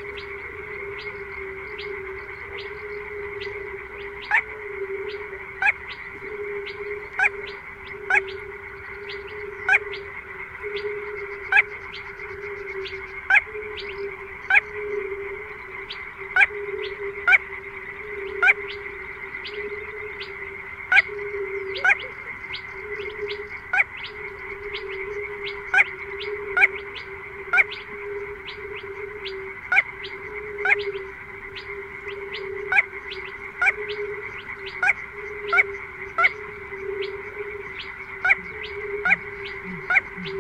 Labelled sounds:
Little Crake (Zapornia parva)
- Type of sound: call